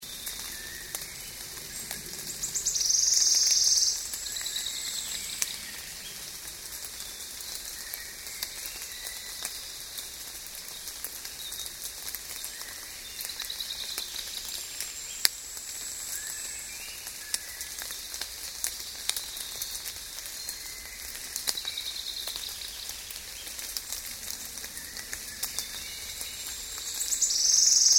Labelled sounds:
Wood Warbler (Phylloscopus sibilatrix)
- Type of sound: song
- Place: Quinçay, Vienne, Aquitaine-Limousin-Poitou-Charentes, France
- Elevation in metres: 130
- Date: 2016-05-28 06:30
- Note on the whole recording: Same place and same male as XC341913 (May 14th) and XC341932 (May 21st). Young newly hatched. The trill-song is still reduced to the simple trill and there are still very long moments of silence